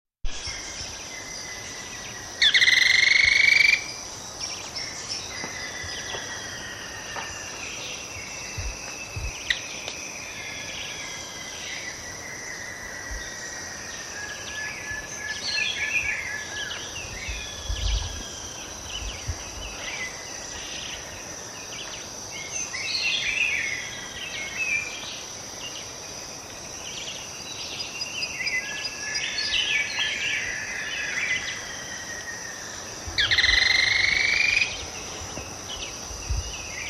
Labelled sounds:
Johannes's Tody-Tyrant (Hemitriccus iohannis)
- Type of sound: song
- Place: Peru Pantiacolla Lodge, Manu, Madre de Dios, Peru
- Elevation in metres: 400
- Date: 2003-10-01